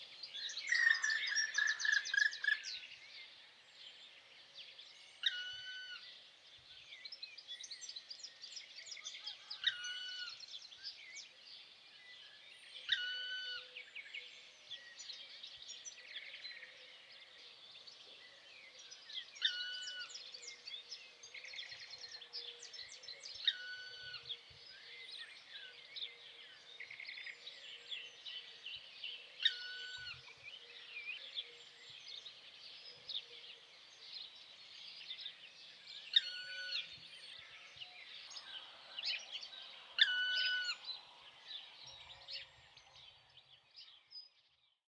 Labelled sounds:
Black Woodpecker (Dryocopus martius)
- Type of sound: call, song
- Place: Chassey, Côte-d'Or, Bourgogne-Franche-Comté, France
- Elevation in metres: 360
- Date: 2021-04-28 07:56